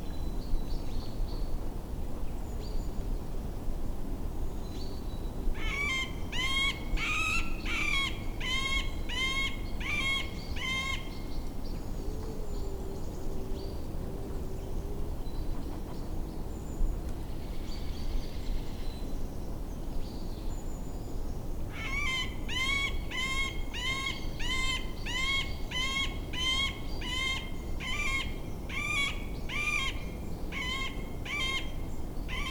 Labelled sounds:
Middle Spotted Woodpecker (Dendrocoptes medius)
- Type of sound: song